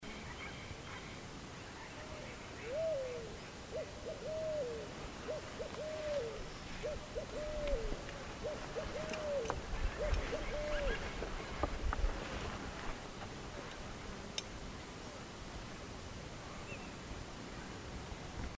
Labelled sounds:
Pale-vented Pigeon (Patagioenas cayennensis)
- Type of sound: song
- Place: Puerto Lopez, Meta, Colombia
- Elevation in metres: 170
- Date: 2013-03-05 04:30